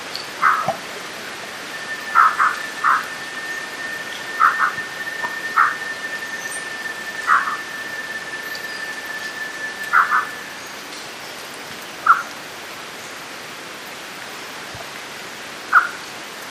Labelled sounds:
White-shouldered Antshrike (Thamnophilus aethiops)
- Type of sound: call
- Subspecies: distans
- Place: ESEC de Murici, Murici-AL, Alagoas, Brazil
- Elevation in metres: 600
- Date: 2022-01-11 12:23